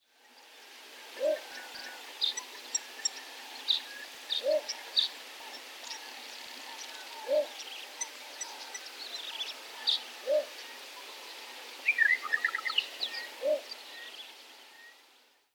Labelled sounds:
Little Bittern (Ixobrychus minutus)
- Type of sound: call
- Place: JB Marks Local Municipality, Southern DC, North West, South Africa
- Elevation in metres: 1300
- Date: 2020-10-09 06:00